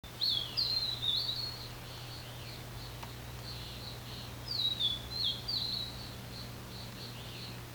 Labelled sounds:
Taiwan Vivid Niltava (Niltava vivida)
- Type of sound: song
- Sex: male
- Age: adult
- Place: Taiwan, Yilan County, Taiwan Province
- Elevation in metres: 2000
- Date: 2019-05-27 06:57